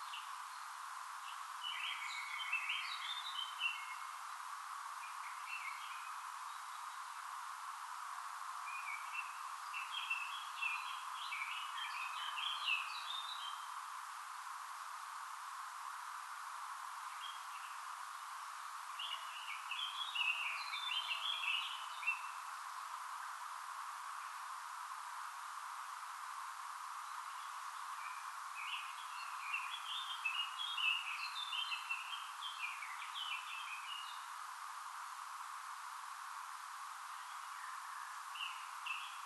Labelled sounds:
Eurasian Blackcap (Sylvia atricapilla)
- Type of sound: song